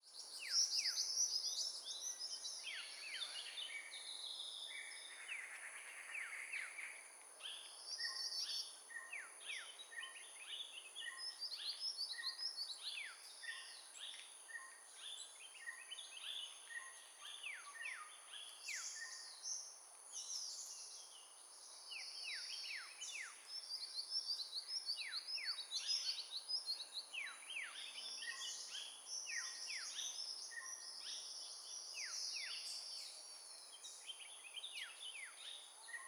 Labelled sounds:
Black-winged Flycatcher-shrike (Hemipus hirundinaceus)
- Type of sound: song
- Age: adult
- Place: Taman Botani Shah Alam, Selangor, Malaysia
- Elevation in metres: 50
- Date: 2022-12-28 08:00